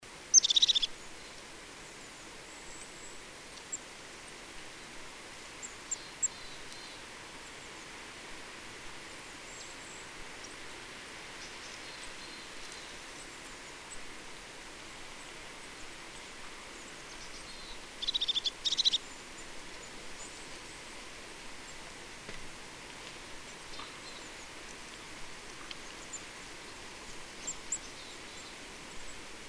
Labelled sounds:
European Crested Tit (Lophophanes cristatus)
- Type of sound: call
- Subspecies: cristatus
- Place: Poland Kruklanki (near Gmina Kruklanki), Giżycko County, Warminsko-Mazurskie, Poland
- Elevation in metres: 170
- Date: 2013-03-01 16:10